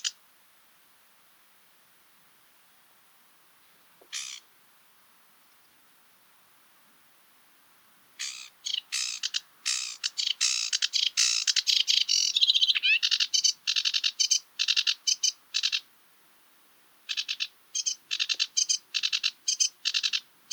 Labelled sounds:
Sedge Warbler (Acrocephalus schoenobaenus)
- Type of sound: song